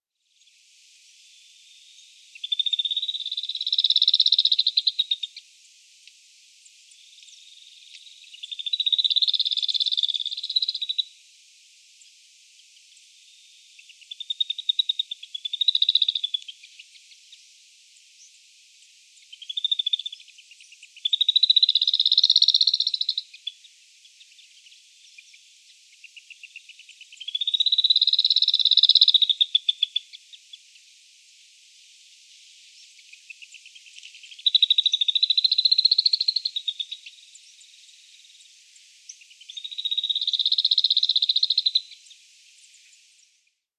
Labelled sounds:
Buff-breasted Earthcreeper (Upucerthia validirostris)
- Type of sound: song
- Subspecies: jelskii
- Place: Chiguata area, Peru
- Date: 2009-08-06 07:30
- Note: ID certainty 100%. (Archiv. tape 548 side A track 139 seq. A)